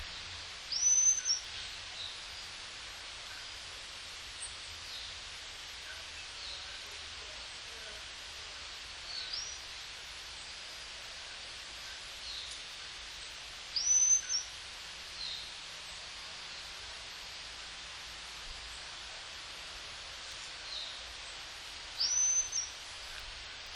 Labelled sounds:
Buff-throated Purpletuft (Iodopleura pipra)
- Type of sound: call, song
- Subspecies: pipra
- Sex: male
- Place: Pé da Serra, Ubatuba, São Paulo, Brazil
- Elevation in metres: 110
- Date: 2017-07-19 13:34
- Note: Indivíduo macho vocalizando no alto das copas das árvores , à certa distância . Ouvi por acaso , enquanto limpava meu terreno com uma enxada . A área é um fragmento de mata atlântica , em transição de restinga alta para encosta , cortado por um pequeno rio encachoeirado . O dia era muito nublado e frio . Após a gravação , tentei aproximação por playback , mas a ave deu alguns vôos sobre as copas e depois sumiu